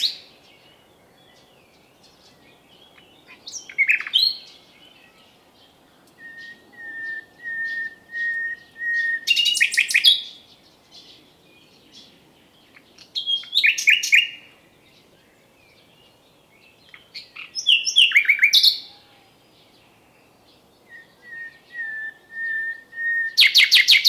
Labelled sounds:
Common Nightingale (Luscinia megarhynchos)
- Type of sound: song